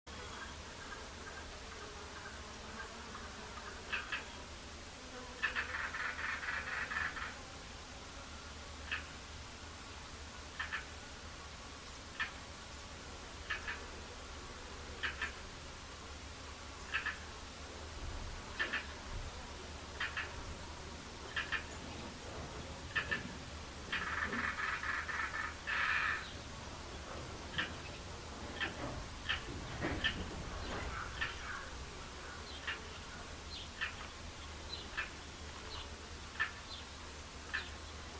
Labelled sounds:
European Roller (Coracias garrulus)
- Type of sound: call
- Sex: female, male
- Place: la lantejuela, sevilla, andalucía, Spain
- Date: 2016-04-07
- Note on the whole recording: En un cortijo avandonado. El lugar es un mosaico de barbechos, trigales y olivar de secano salpicado por algún arroyo y laguna